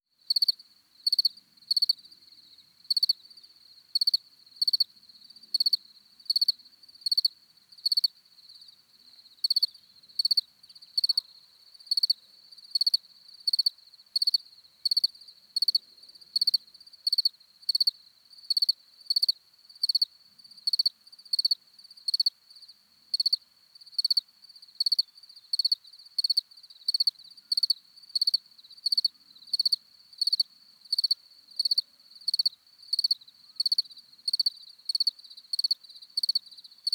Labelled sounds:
Field Cricket (Gryllus campestris)
- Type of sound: calling song
- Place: Andillac, Tarn, Occitanie, France
- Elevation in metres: 220
- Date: 2024-04-17 21:15
- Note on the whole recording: Same individual as XC896757. High-pass filtered. mixpre3 + 2x em258 module + 2x vxlr pro